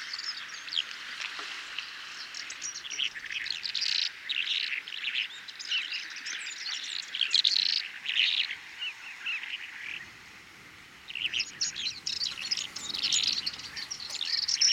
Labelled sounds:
Calandra Lark (Melanocorypha calandra)
- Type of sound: flight call